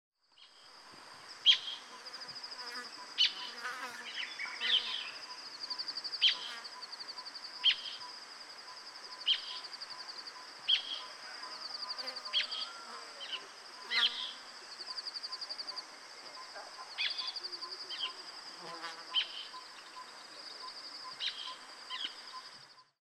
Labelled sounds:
Sharp-tailed Starling (Lamprotornis acuticaudus)